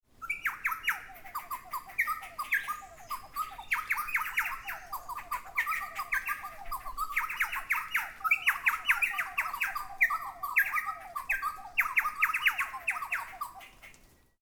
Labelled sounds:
Chowchilla (Orthonyx spaldingii)
- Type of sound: call
- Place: Mt. Lewis, Julatten, Queensland, Australia
- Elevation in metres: 1000
- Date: 2014-03-19 08:00